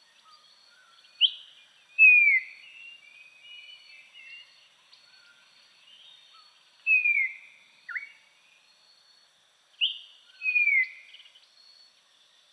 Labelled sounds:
Horsfield's Babbler (Malacocincla sepiaria)
- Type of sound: song